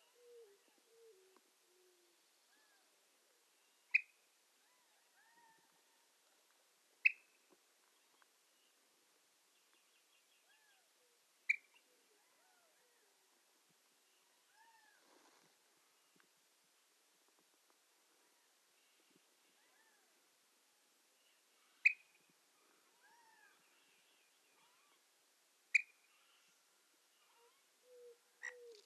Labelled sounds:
Ash-throated Flycatcher (Myiarchus cinerascens)